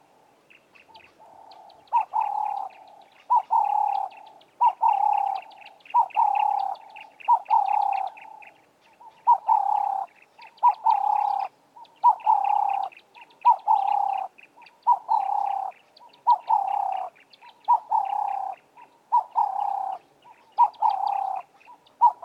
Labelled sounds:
Ring-necked Dove (Streptopelia capicola)
- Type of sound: call
- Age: adult
- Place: Makana Local Municipality, Western District, Eastern Cape, South Africa
- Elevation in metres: 650
- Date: 2021-10-24 08:00
- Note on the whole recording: More than one dove calling in this soundclip recorded from a sheltered wooded valley in the early morning in springtime